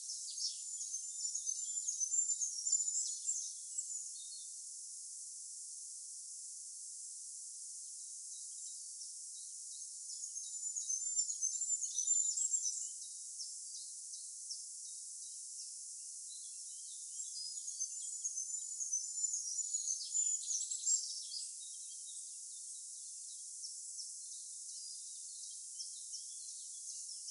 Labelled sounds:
Goldcrest (Regulus regulus)
- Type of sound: song